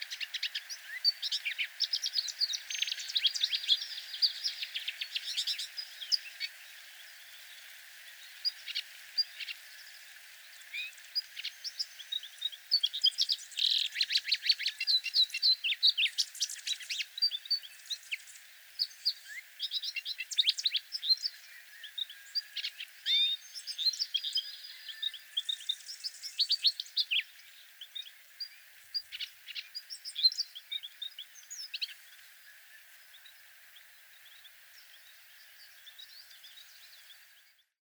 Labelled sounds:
Lawrence's Goldfinch (Spinus lawrencei)